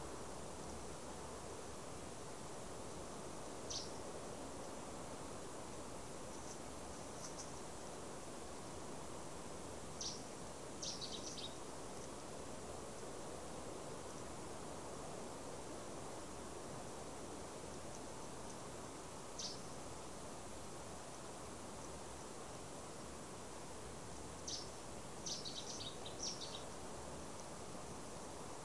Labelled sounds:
Cetti's Warbler (Cettia cetti)
- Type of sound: song